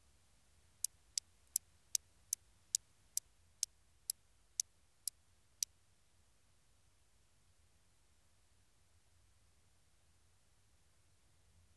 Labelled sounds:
Large Marsh Grasshopper (Stethophyma grossum)
- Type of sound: calling song
- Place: Buurserzand, Meueboersven, Netherlands
- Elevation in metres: 30
- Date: 1993-07-26